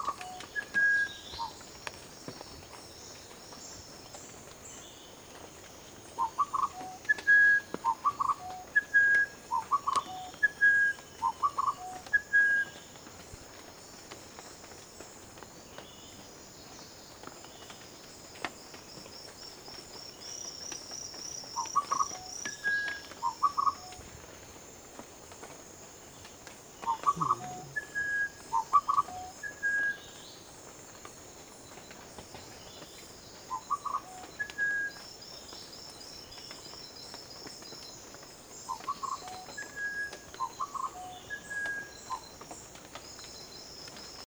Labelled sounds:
Song Wren (Cyphorhinus phaeocephalus)
- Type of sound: song